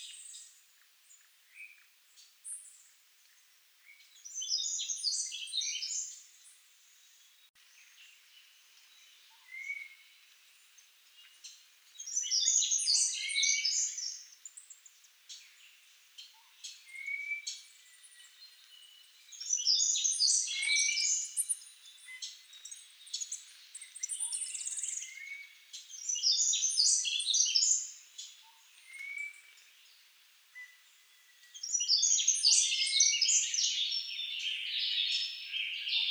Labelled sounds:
Rufous-browed Wren (Troglodytes rufociliatus)
- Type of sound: song